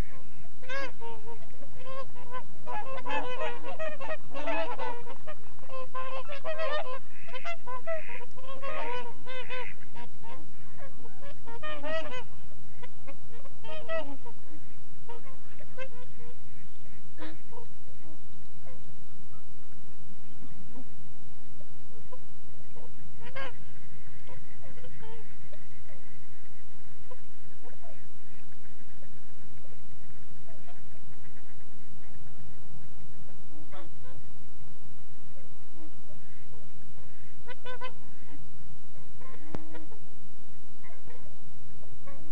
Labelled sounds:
Whooper Swan (Cygnus cygnus)
- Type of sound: nocturnal flight call